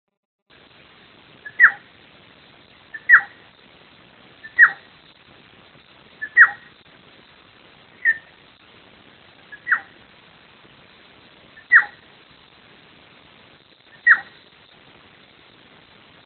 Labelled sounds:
Black-headed Oriole (Oriolus larvatus)
- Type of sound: call
- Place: Addo Elephant National Park, Western District, Eastern Cape, South Africa
- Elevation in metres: 220
- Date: 2015-07-05 09:00